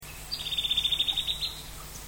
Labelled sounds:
Lesser Woodcreeper (Xiphorhynchus fuscus)
- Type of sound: song
- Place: Parque do Zizo, Sao Paulo State, Brazil
- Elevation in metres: 630
- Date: 2005-11-21 15:05